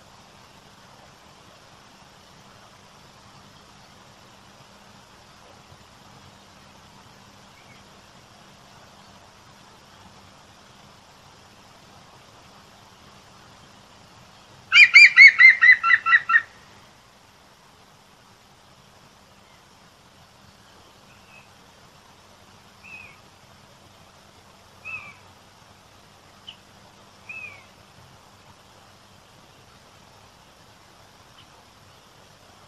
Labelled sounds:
European Green Woodpecker (Picus viridis)
- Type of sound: call